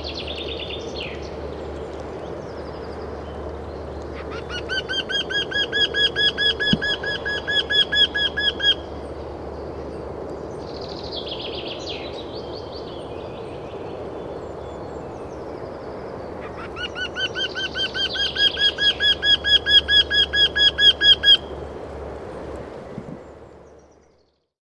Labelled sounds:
Eurasian Wryneck (Jynx torquilla)
- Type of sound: song